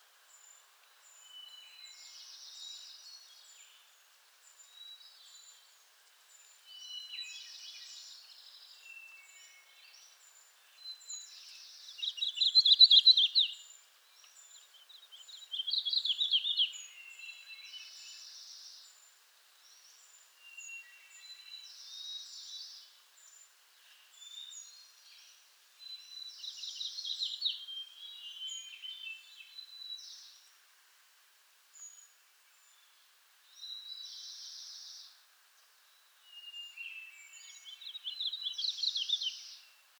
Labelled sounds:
Painted Whitestart (Myioborus pictus)
- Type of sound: duet